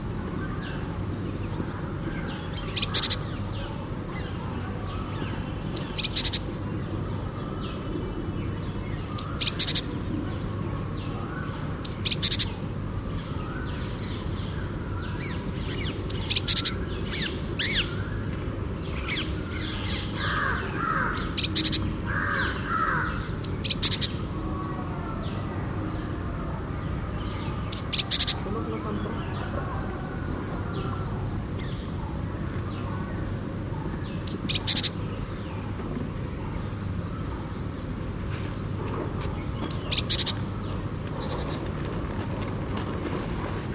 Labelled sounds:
Cinereous Tit (Parus cinereus)
- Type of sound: call
- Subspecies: planorum
- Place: WII Nature trail pond, Dehradun, Uttarakhand, India
- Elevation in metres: 600
- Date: 2019-04-13 17:58